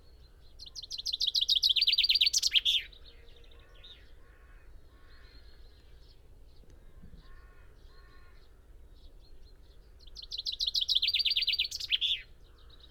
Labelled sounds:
Common Chaffinch (Fringilla coelebs)
- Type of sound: song